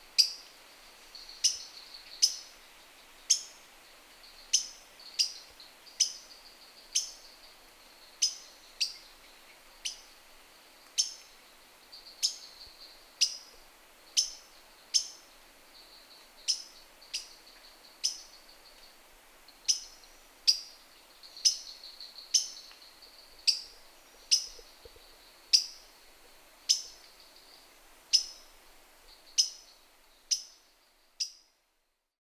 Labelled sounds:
Rufous-breasted Leaftosser (Sclerurus scansor)
- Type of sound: chamado